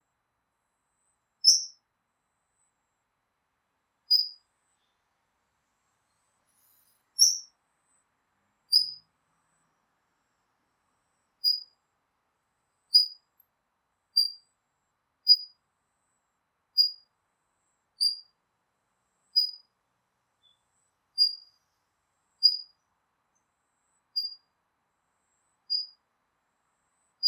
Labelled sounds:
Sakhalin Leaf Warbler (Phylloscopus borealoides)
- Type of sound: aberrant, call
- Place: Queen Sirikit Park (near Bangkok), Chatuchak, Krung Thep Maha Nakhon, Thailand
- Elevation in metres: 0
- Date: 2023-11-13 15:29
- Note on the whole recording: I don't know if many have experienced it but I have now on many occasion, where Sakhalin Leaf Warbler makes really squeaky high frequency notes (6.5K) before settling back to normal range of <5K. The notes of the aberrant frequencies cover a wider range than the precise notes of the normal call